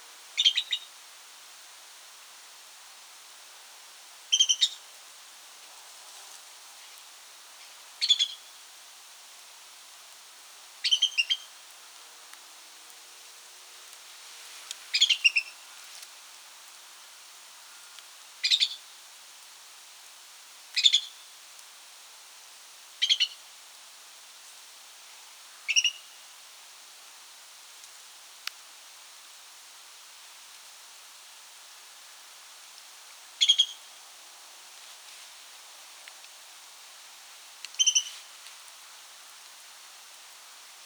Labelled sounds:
Virginia Rail (Rallus limicola)
- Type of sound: call